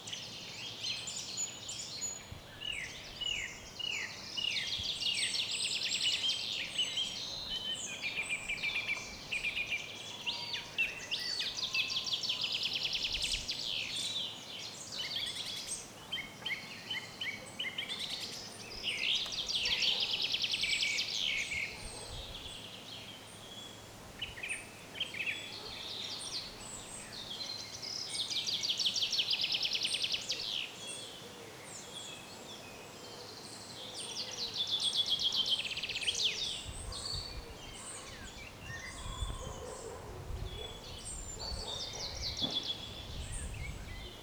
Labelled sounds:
Common Chaffinch (Fringilla coelebs)
- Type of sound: song